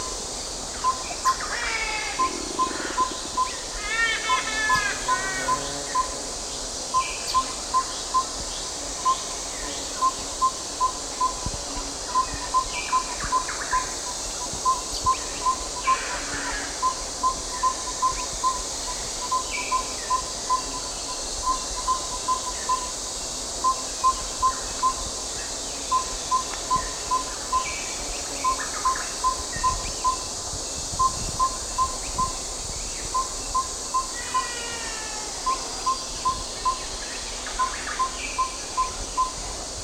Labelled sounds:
Yellow-rumped Tinkerbird (Pogoniulus bilineatus)
- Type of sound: call
- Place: Amani Mountain Reserve, Tanga, Tanzania
- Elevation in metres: 1100
- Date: 2019-04-05 10:00
- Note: not sure if it is the song or the call